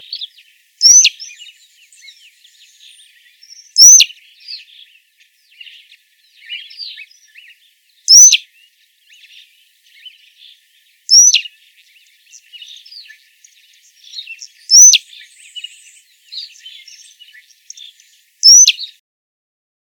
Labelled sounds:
Cape Sparrow (Passer melanurus)
- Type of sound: call
- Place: Emthanjeni Local Municipality, Bo-Karoo, Northern Cape, South Africa
- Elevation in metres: 1300
- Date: 2020-10-16 08:30
- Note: Calling near farm homestead in Karoo